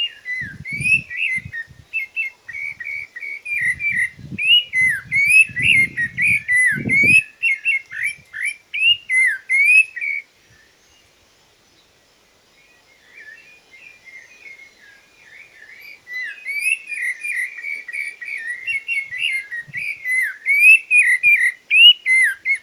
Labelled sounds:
Rufous-bellied Thrush (Turdus rufiventris)
- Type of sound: song